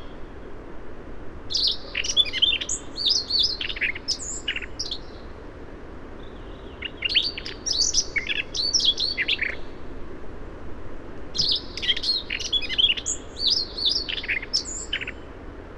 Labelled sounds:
Siberian Rubythroat (Calliope calliope)
- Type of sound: song